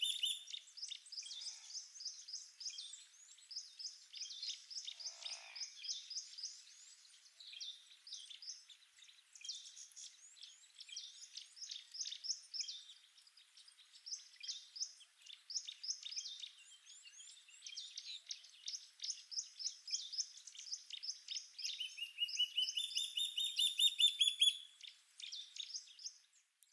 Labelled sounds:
Gabar Goshawk (Micronisus gabar)
- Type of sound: call